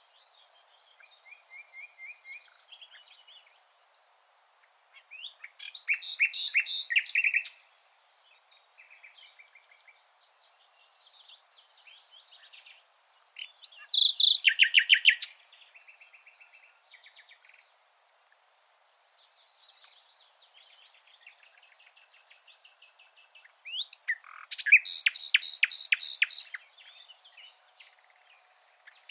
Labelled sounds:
Common Nightingale (Luscinia megarhynchos)
- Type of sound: song